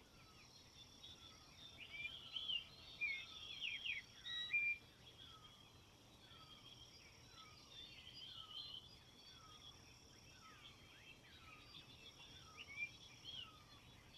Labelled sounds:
Grey-winged Blackbird (Turdus boulboul)
- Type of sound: song